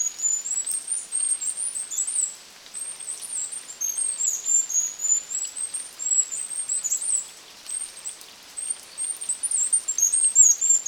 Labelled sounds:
Olive Finch (Arremon castaneiceps)
- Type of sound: song
- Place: La Guatemala, along the Rio Zuñag, Tungurahua, Ecuador
- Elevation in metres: 1300
- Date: 2011-01-03